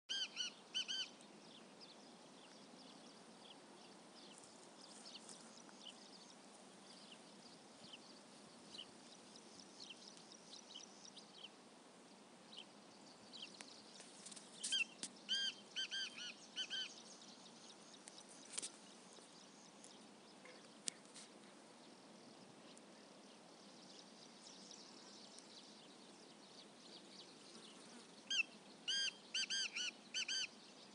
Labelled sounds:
Black Francolin (Francolinus francolinus)
- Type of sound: song
- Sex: male
- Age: adult
- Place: Nizip, Gaziantep, Turkey
- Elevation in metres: 340
- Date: 2021-06-03 09:30